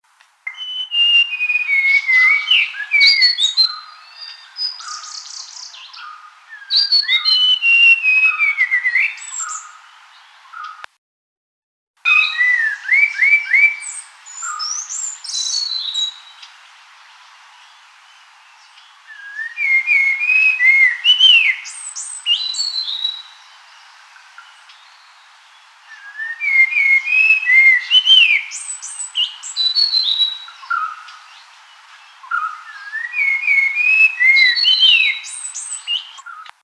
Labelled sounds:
Indian Blackbird (Turdus simillimus)
- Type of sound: song
- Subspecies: kinnisii
- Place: Horton Plains, Sri Lanka
- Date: 2000-03-02